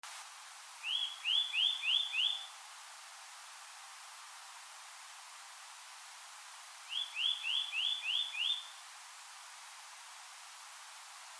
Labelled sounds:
Eurasian Nuthatch (Sitta europaea)
- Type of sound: song
- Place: Siebentischwald, Augsburg, Bavarian Swabia, Bavaria -rewe.tassi 1, Germany
- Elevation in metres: 500
- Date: 2017-03-11 13:00
- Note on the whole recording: "song-alarm" -- in mixed forest -sound was trapped ...habi:TASSI1Bto-bus